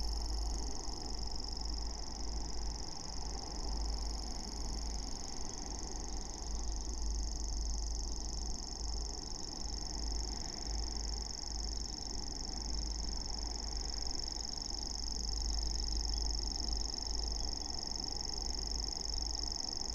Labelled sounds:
Common Grasshopper Warbler (Locustella naevia)
- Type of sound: song